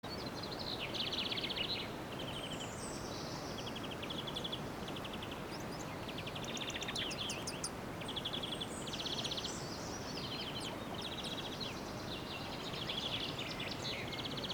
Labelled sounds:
European Greenfinch (Chloris chloris)
- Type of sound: call, song
- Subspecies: bilkevitchi
- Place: Sym, Astara, Azerbaijan
- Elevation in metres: 500
- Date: 2019-04-17 18:00